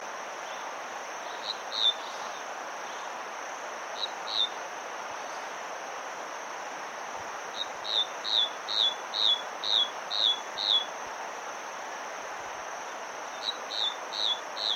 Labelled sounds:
Javan Bush Warbler (Locustella montis)
- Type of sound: song
- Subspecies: timorensis
- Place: Hatu Builico valley, Mount Ramelau, Timor-Leste, East Timor
- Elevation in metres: 1900
- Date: 2009-12-21